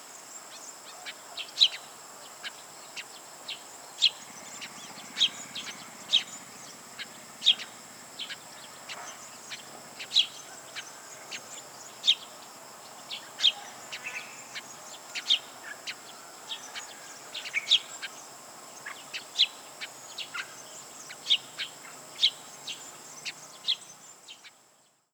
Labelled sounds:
Eurasian Tree Sparrow (Passer montanus)
- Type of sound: call